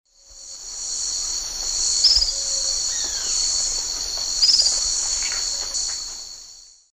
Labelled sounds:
Swallow-winged Puffbird (Chelidoptera tenebrosa)
- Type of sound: call
- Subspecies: tenebrosa
- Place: Orellana: river island at Añangu, Ecuador
- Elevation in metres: 220